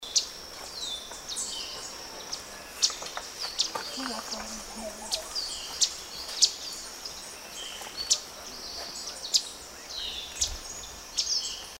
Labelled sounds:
Chestnut-sided Warbler (Setophaga pensylvanica)
- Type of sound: call
- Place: Rancho Naturalista, Costa Rica
- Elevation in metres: 950
- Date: 2014-01-09 10:30